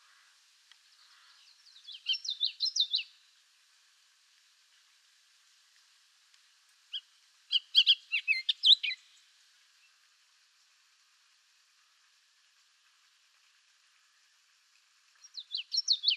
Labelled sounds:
Common Yellowthroat (Geothlypis trichas)
- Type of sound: song